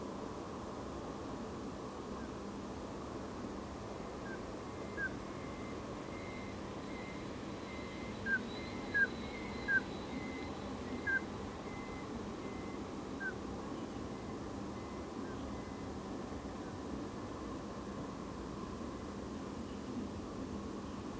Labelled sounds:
Common Scoter (Melanitta nigra)
- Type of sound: call, flight call, nocturnal flight call
- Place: Great Britain (near Scopwick), Lincolnshire, England, United Kingdom
- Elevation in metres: 20
- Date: 2021-09-20 20:26